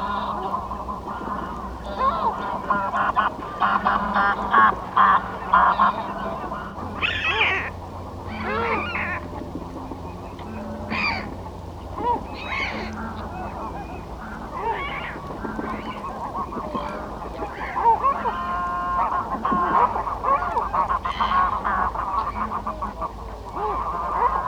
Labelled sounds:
Caspian Gull (Larus cachinnans)